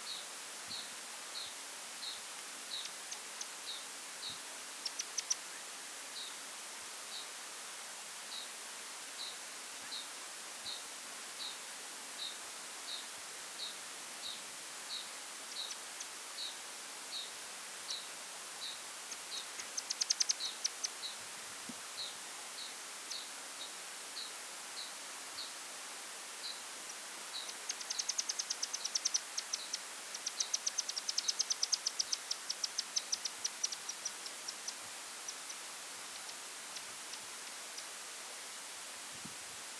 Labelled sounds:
Verdin (Auriparus flaviceps)
- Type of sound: call